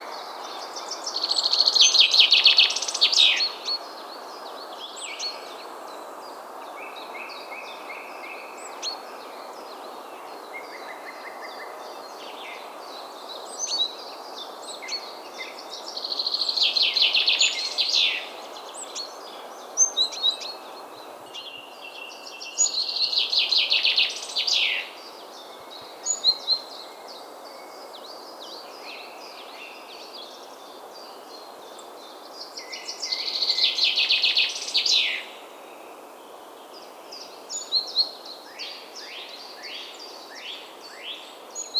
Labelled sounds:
Common Chaffinch (Fringilla coelebs)
- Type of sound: alarm call, song
- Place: Siebentischwald, Augsburg, Bavarian Swabia, Bavaria, Germany
- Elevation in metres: 500
- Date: 2014-03-28 08:30